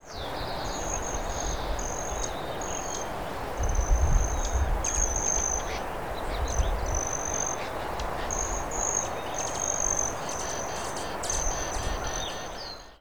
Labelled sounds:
Broad-tailed Hummingbird (Selasphorus platycercus)
- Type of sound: call
- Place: Conejos River, Antonito, Conejos County, Colorado, United States
- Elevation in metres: 2600
- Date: 2016-06-12 07:47
- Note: Two different birds interacting at eye level in marsy area along river. Possible mating behavior